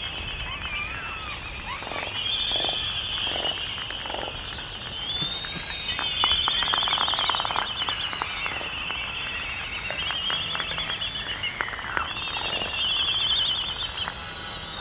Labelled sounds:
Laysan Albatross (Phoebastria immutabilis)
- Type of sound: call